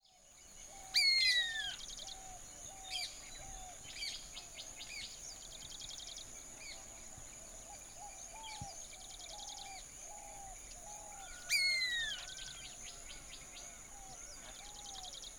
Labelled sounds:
Indian Pitta (Pitta brachyura)
- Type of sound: call
- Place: Udawalawa National Park, Sri Lanka
- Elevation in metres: 100
- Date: 2018-12-18 09:00
- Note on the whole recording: Bird calling to playback in dense scrub close to track. Seen poorly when flying across track